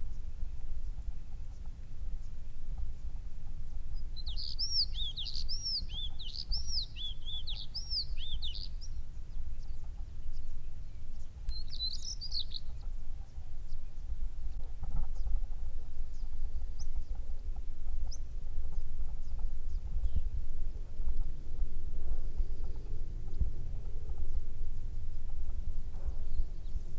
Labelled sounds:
European Stonechat (Saxicola rubicola)
- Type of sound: song